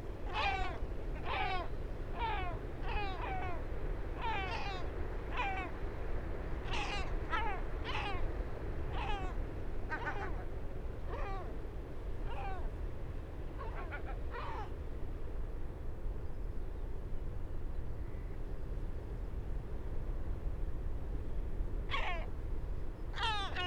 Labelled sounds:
Great Black-backed Gull (Larus marinus)
- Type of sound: flight call